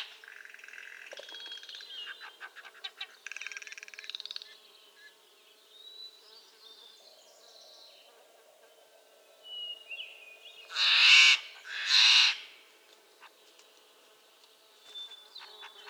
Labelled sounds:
Steller's Jay (Cyanocitta stelleri)
- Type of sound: call